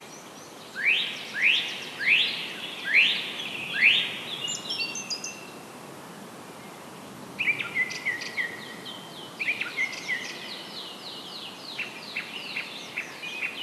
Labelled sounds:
Song Thrush (Turdus philomelos)
- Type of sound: song
- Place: Siebentischwald, Augsburg, Bavarian Swabia, Bavaria, Germany
- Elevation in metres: 500
- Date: 2014-06-01